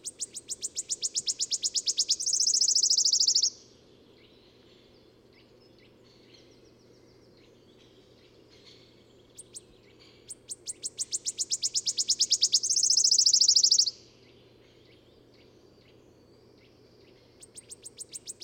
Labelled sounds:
Wood Warbler (Phylloscopus sibilatrix)
- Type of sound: song